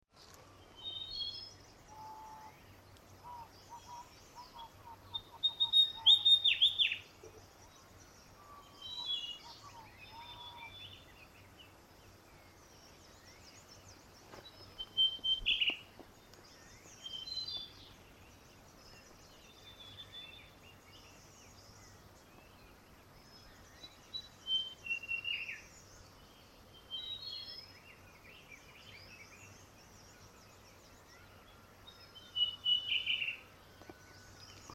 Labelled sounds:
Grey-bellied Tesia (Tesia cyaniventer)
- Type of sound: call, song
- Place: Yuksom, West Sikkim, Sikkim, India
- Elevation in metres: 1600
- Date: 2016-05-12 05:39